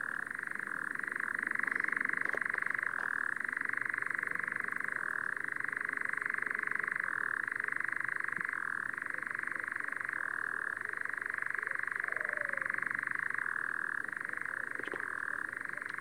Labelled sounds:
European Nightjar (Caprimulgus europaeus)
- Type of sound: song
- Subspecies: meridionalis
- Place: Cisterna (Al Piano) (near Cisterna D'asti), Provincia di Asti, Piemonte, Italy
- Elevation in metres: 340
- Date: 2019-06-13 21:30